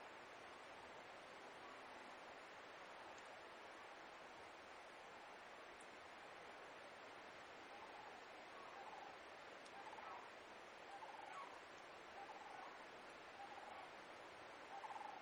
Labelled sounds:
Sandhill Crane (Antigone canadensis)
- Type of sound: call
- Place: Douglas River, Alaska, United States
- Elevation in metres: 8
- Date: 2016-08-03
- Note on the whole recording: Site located on the southern coast of Kamishak Bay near the mouth of Douglas River. Located about 88 meters from the back shore, which is then another 30 - 90 meters from the surf zone. Low bluffs ring the site to the east and southeast at about 1.3 km distance. Viereck Class III.B.2.b. Mesic Herbaceous Fireweed